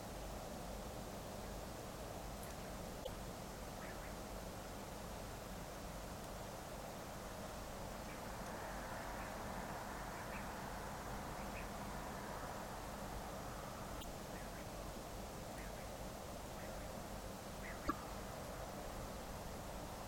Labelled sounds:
Common Quail (Coturnix coturnix)
- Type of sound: nocturnal flight call
- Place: Arrondissement de Torcy (near Lagny-sur-Marne), Seine-et-Marne, Île-de-France, France
- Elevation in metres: 70
- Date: 2024-04-29 2:03
- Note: High pass filter 500 Hz